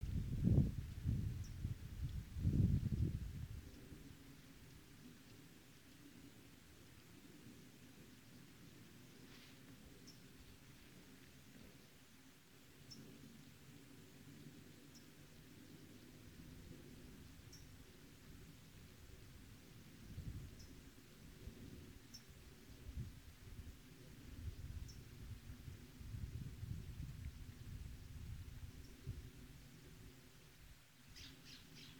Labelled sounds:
Thick-billed Fox Sparrow (Passerella megarhyncha)
- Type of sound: alarm call
- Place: Los Gatos, Santa Cruz County, California, United States
- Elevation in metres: 900
- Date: 2014-12-28 08:00